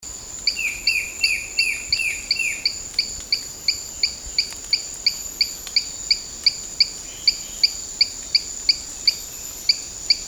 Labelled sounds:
Black-headed Antbird (Percnostola rufifrons)
- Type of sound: song
- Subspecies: rufifrons
- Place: Vila Nova, Santana, Amapá, Brazil
- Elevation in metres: 10
- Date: 2009-01-19 06:30
- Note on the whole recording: Near to Vila Nova River, divisor of the Mazagão (west) and Santana Municipalities